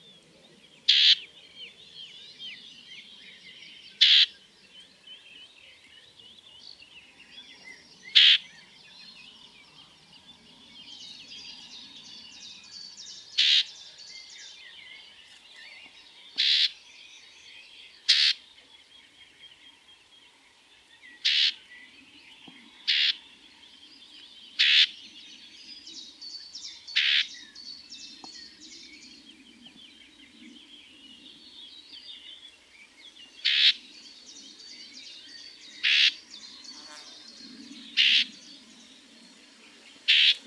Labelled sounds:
Common Whitethroat (Curruca communis)
- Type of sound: call, "tcherr"
- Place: Moisson, Yvelines, Île-de-France, France
- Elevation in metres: 30
- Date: 2018-05-01 08:00